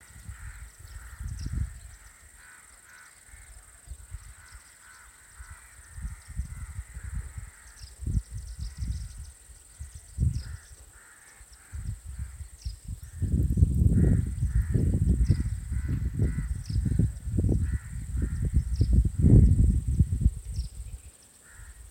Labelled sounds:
Indian Silverbill (Euodice malabarica)
- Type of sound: call
- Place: Kadapa, Andhra Pradesh, India
- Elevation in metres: 160
- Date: 2019-06-01 18:00
- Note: A flock was preparing to roost by a thicket and started calling as they felt my presence